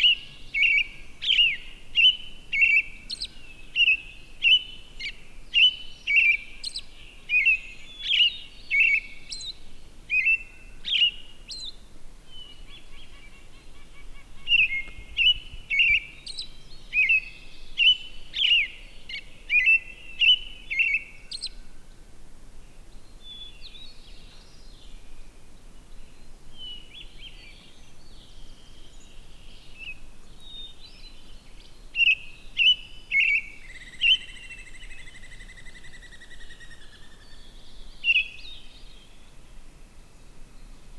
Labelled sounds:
American Robin (Turdus migratorius)
- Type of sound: song